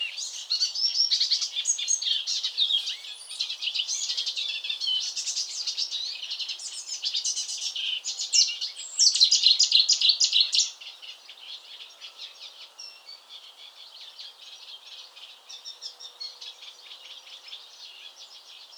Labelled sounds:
Western Olivaceous Warbler (Iduna opaca)
- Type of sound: song